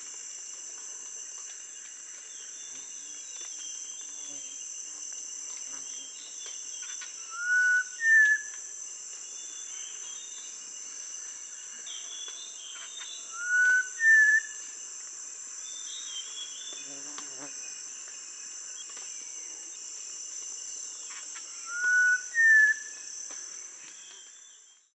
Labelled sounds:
White-tailed Alethe (Alethe diademata)
- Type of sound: song